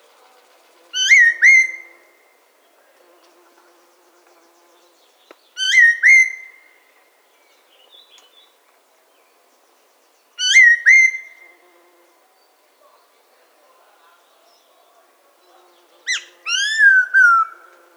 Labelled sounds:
Spotted Laughingthrush (Ianthocincla ocellata)
- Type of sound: song